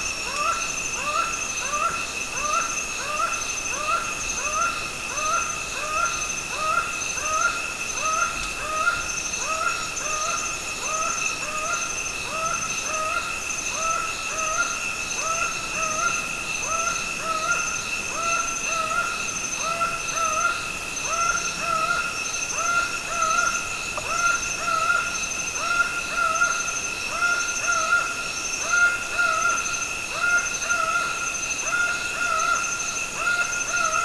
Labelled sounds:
Laughing Falcon (Herpetotheres cachinnans)
- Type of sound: song